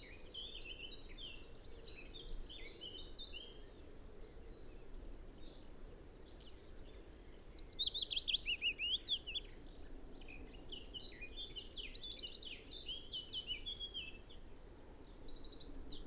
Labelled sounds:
Willow Warbler (Phylloscopus trochilus)
- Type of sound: song